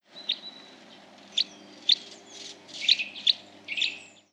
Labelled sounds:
Red Crossbill (Loxia curvirostra)
- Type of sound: flight call
- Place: Baggböle, Umeå, Västerbottens län, Sweden
- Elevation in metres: 10
- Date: 2022-01-19 08:00